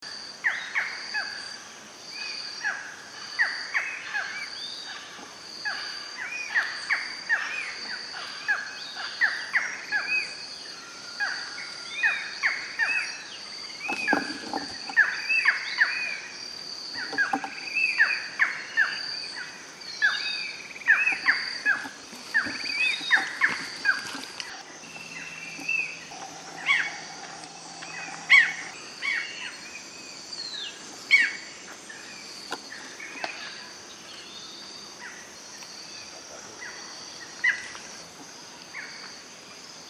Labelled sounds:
Barred Forest Falcon (Micrastur ruficollis)
- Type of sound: duet, song
- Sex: female, male
- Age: adult
- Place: Ponte dos incapazes, Porto Velho, Rondônia, Brazil
- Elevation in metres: 90
- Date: 2023-08-05 6:53
- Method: in the hand